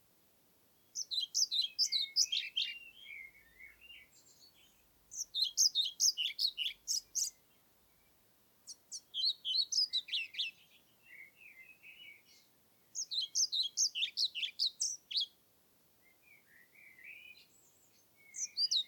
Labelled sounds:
European Pied Flycatcher (Ficedula hypoleuca)
- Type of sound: song